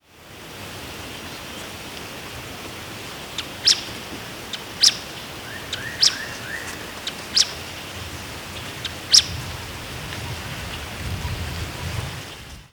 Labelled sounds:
Asian Emerald Cuckoo (Chrysococcyx maculatus)
- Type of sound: call
- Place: Phong Nha-Ke Bang National Park, Vietnam
- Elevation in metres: 130
- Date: 2023-03-11 09:47